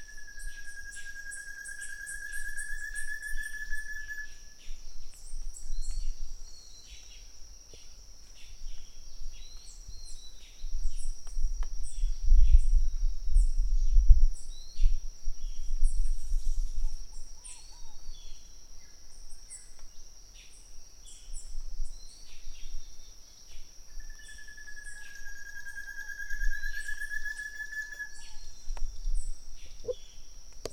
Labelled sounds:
Black-headed Antthrush (Formicarius nigricapillus)
- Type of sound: song